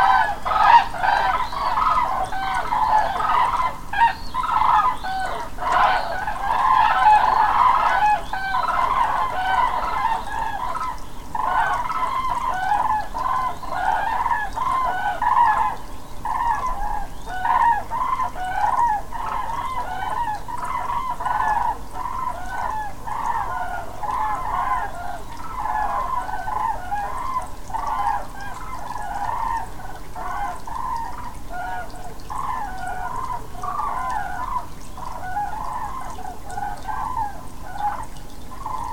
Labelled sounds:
Common Crane (Grus grus)